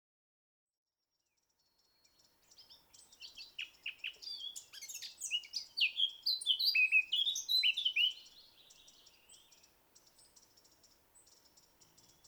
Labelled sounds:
Eurasian Blackcap (Sylvia atricapilla)
- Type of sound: song
- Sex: male
- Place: Rotlia Stange, County of Hedmark, Norway
- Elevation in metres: 150
- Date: 2014-06-20 06:30